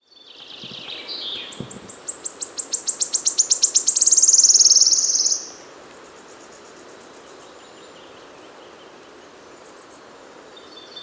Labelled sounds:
Wood Warbler (Phylloscopus sibilatrix)
- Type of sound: song
- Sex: male
- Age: adult
- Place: County Wicklow, Ireland
- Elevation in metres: 40
- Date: 2021-06-11 13:30
- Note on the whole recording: Recorded at c25m range, bird in sub-storey at 5m above ground